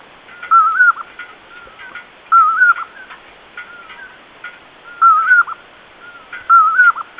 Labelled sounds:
Common Poorwill (Phalaenoptilus nuttallii)
- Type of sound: call
- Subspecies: nuttallii
- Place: Apache Mountains, Van Horn, Culberson, Texas, United States
- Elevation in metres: 1200
- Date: 2011-08-01 21:30
- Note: The ticking sound is my car engine as it cooled. I was recording this Poorwill singing on edge of a paved road